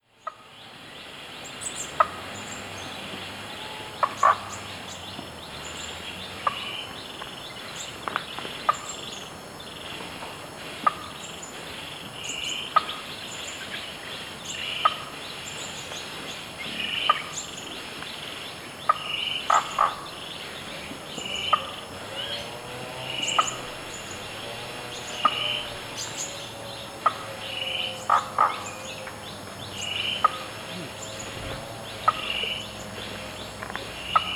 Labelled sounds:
Red-billed Malkoha (Zanclostomus javanicus)
- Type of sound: call, song
- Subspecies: pallidus
- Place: Telecom Road, Wang Mai village, Chumphon, Thailand
- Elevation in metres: 380
- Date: 2018-10-21 09:30